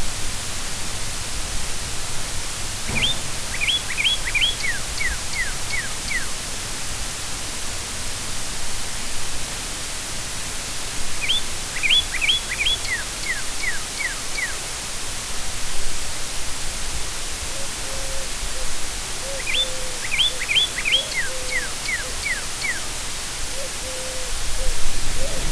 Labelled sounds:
Northern Cardinal (Cardinalis cardinalis)
- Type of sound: song